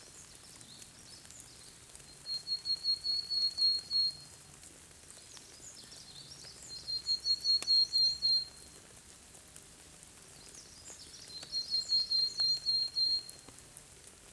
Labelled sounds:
Willow Tit (Poecile montanus)